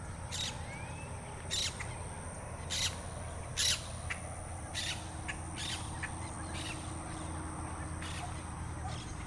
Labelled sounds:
Orange-fronted Parakeet (Eupsittula canicularis)
- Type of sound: flight call
- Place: El Delfin, 5km N of Liberia on Interamericana, Liberia, Costa Rica
- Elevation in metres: 136
- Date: 2010-09-20
- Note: flight call from single individual